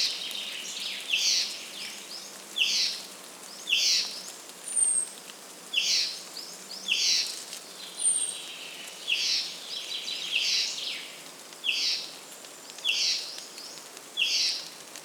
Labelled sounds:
Common Chaffinch (Fringilla coelebs)
- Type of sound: call